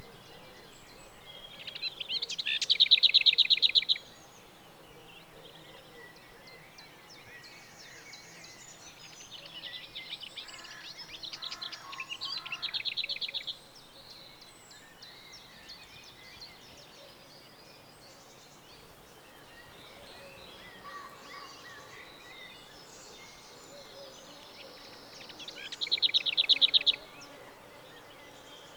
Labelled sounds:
Lesser Whitethroat (Curruca curruca)
- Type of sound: song
- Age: adult
- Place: Ramscombe Bottom, Chilcombe, Bath and North East Somerset, England, United Kingdom
- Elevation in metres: 90
- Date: 2020-04-26 09:23
- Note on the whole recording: Recorded with an Olympus LS-12 and Sennheiser ME66 handheld on a glorious morning. The habitat here has mature but low scrub, allowed to develop in an area that is difficult to farm. EQ adjusted below 150 to remove faint background rumble and light handling noise